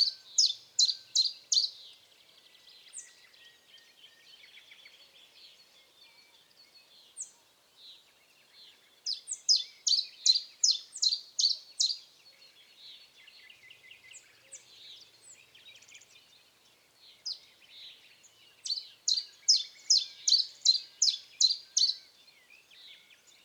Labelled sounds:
Common Chiffchaff (Phylloscopus collybita)
- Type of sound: song